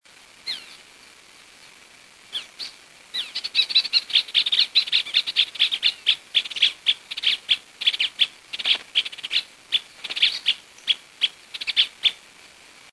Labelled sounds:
Suiriri Flycatcher (Suiriri suiriri)
- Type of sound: song
- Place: Porteiras, Altinho, Pernambuco, Brazil
- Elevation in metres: 460
- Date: 2005-06-23 08:30